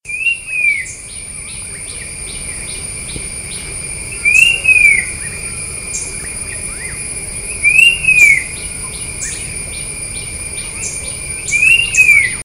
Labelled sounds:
Puff-throated Babbler (Pellorneum ruficeps)
- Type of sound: call
- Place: Manipal, India
- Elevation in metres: 100
- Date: 2012-07-29 07:00